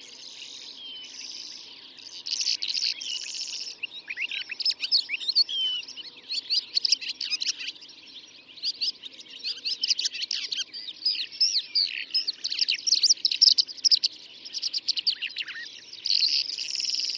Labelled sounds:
Calandra Lark (Melanocorypha calandra)